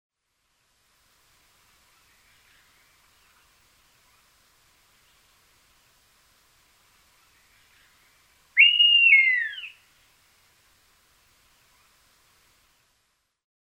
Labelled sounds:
Grey-lined Hawk (Buteo nitidus)
- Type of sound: alarm call
- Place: Reserva Los Besotes_Vereda Los Besotes (Cerro Los Besotes), municipio Valledupar, Cesar, Colombia
- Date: 2001-05-23
- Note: ssp:costaricensis not recognised by IOC, WPV